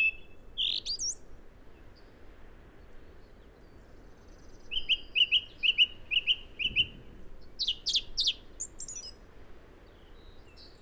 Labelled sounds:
Song Thrush (Turdus philomelos)
- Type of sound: song